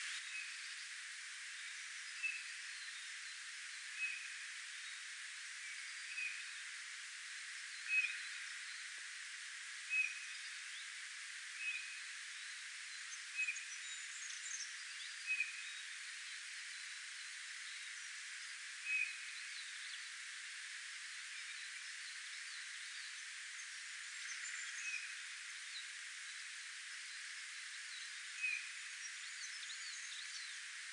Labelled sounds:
Eurasian Bullfinch (Pyrrhula pyrrhula)
- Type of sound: call
- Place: Siebentischwald, Augsburg, Bavarian Swabia, Bavaria(katta 1), Germany
- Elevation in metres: 500
- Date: 2016-02-14 07:30